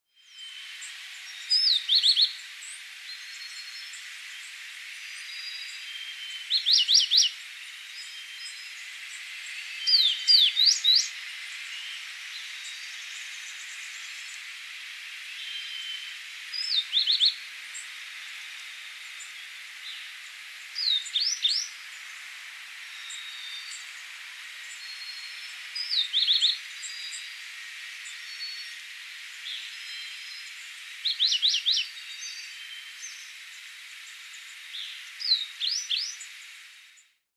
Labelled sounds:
Yellow-breasted Brushfinch (Atlapetes latinuchus)
- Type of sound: song
- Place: Abra Patricia road, San Martín, Peru
- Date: 2007-12-30 06:00
- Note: ID certainty 100%. (Archiv. tape 523 side A track 178 seq. A)